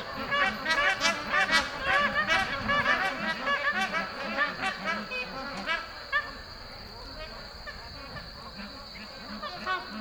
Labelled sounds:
Magpie Goose (Anseranas semipalmata)
- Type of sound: call